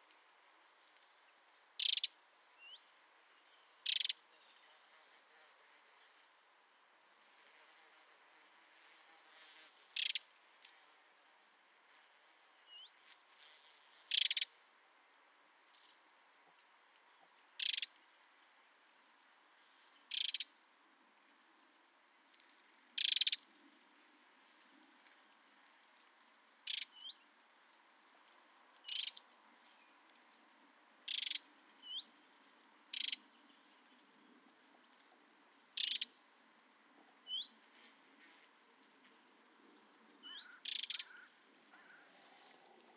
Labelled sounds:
Moltoni's Warbler (Curruca subalpina)